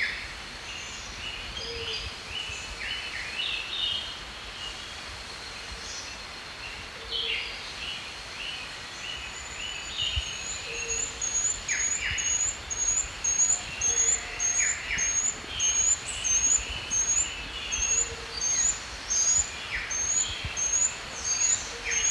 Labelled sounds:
Moustached Puffbird (Malacoptila mystacalis)
- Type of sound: song